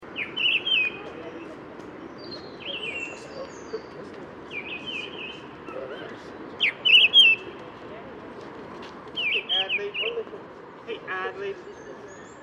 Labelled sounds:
Mistle Thrush (Turdus viscivorus)
- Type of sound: song
- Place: Victoria Park (Stop W) (near London), Greater London, England, United Kingdom
- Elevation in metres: 20
- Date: 2016-05-07 09:00
- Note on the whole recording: other park users can also be heard